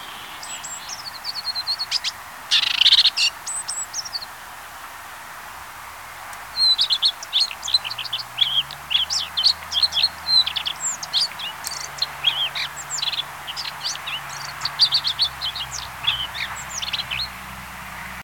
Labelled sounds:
Red-backed Shrike (Lanius collurio)